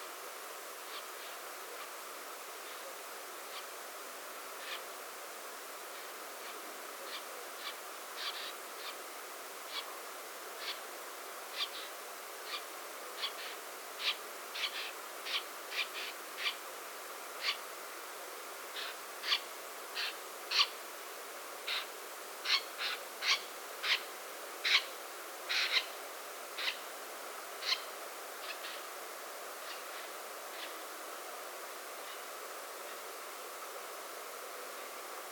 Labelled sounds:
Common Snipe (Gallinago gallinago)
- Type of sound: nocturnal flight call
- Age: adult
- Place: Ireland (near Upper Rathduff), Cork, County Cork, Ireland
- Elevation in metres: 160
- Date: 2021-03-02 01:00